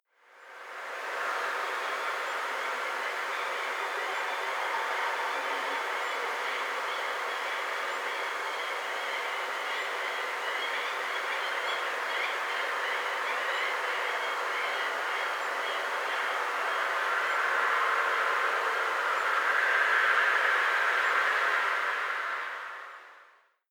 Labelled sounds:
Black-winged Stilt (Himantopus himantopus)
- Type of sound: flight call, nocturnal flight call
- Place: Castelnau-le-Lez, Hérault, Occitanie, France
- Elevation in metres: 40
- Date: 2020-04-08 04:00